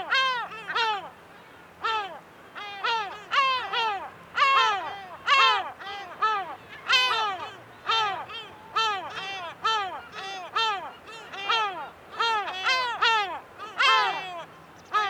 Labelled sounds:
Yellow-legged Gull (Larus michahellis)